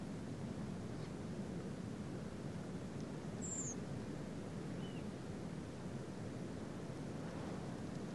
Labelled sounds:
Redwing (Turdus iliacus)
- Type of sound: nocturnal flight call
- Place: Barleycove, County Cork, Ireland
- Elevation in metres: 0
- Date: 2022-11-17 23:00